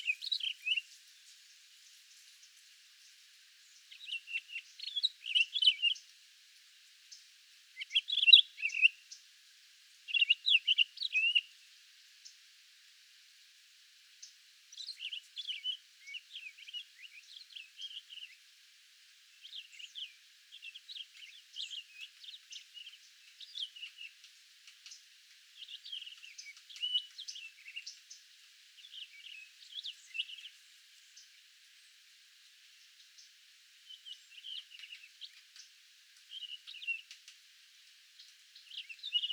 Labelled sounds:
Townsend's Solitaire (Myadestes townsendi)
- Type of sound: song